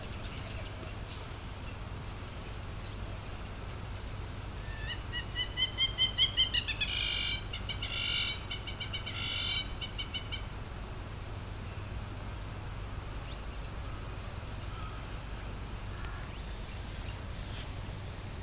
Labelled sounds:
Hamerkop (Scopus umbretta)
- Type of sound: call, song
- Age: adult
- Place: Bank of River Benue (near Jimeta), Adamawa, Nigeria
- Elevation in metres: 150
- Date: 2020-11-27 03:30